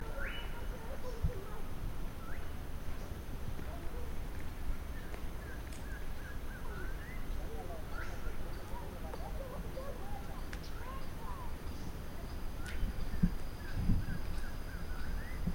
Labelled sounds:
Pale-browed Tinamou (Crypturellus transfasciatus)
- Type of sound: call
- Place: Reserva Jorupe, near entrance, Macara, Loja, Ecuador
- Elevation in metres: 550
- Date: 2020-02-07 18:24